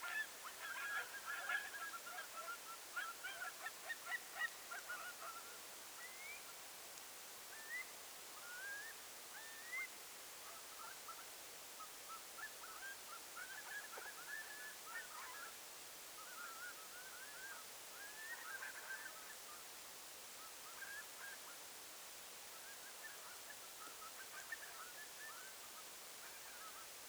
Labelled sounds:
Eurasian Curlew (Numenius arquata)
- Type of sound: nocturnal flight call